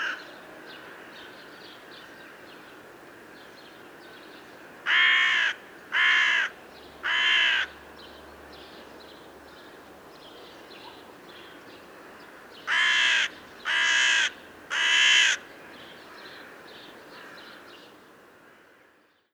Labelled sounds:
Hooded Crow (Corvus cornix)
- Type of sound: flight call